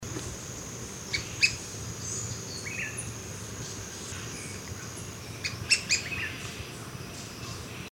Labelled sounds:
Rufous-winged Tyrannulet (Mecocerculus calopterus)
- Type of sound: call
- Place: El Oro: Reserva Buenaventura 9 km WNW Piñas, Ecuador
- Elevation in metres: 900
- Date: 1991-01-31 09:35